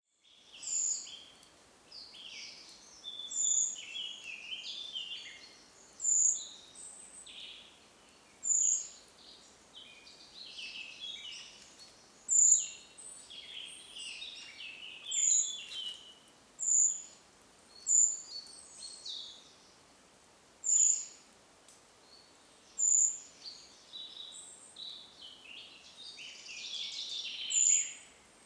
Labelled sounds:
Eurasian Treecreeper (Certhia familiaris)
- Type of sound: call
- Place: Tovidarreh, Mazandaran Province, Iran
- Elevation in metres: 1500
- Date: 2022-04-20 08:35